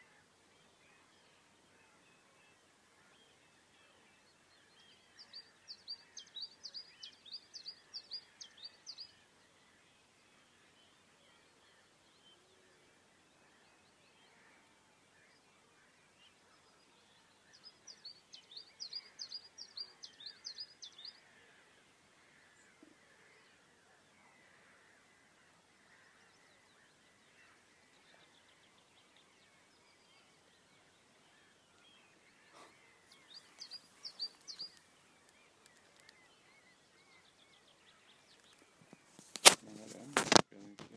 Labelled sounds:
Common Chiffchaff (Phylloscopus collybita)
- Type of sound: song